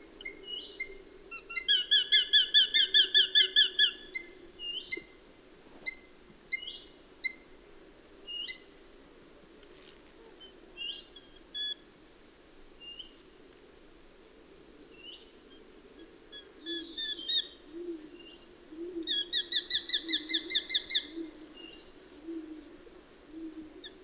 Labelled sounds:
Eurasian Hobby (Falco subbuteo)
- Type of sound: song